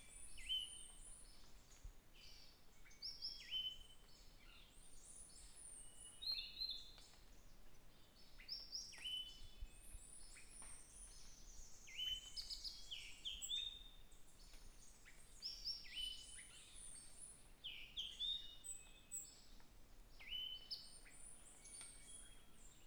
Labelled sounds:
Orange-bellied Euphonia (Euphonia xanthogaster)
- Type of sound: dawn song